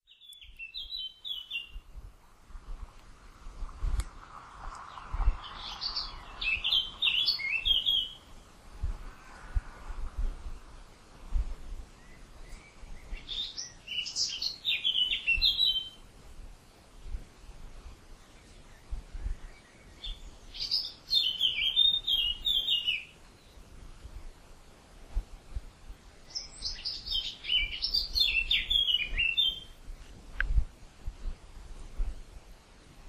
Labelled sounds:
Eurasian Blackcap (Sylvia atricapilla)
- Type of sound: song
- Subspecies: pauluccii
- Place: San Gimignano, Siena, Tuscany, Italy
- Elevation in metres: 320
- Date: 2012-06-07